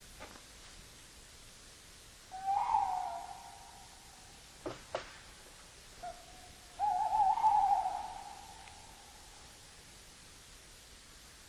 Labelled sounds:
Tawny Owl (Strix aluco)
- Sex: male
- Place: Gmina Twardogóra (near Chełstów), Oleśnica County, Lower Silesian Voivodeship, Poland
- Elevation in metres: 240
- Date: 2014-04-13 21:20
- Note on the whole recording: In 5th second bird was starting to fly and it broke a branch of tree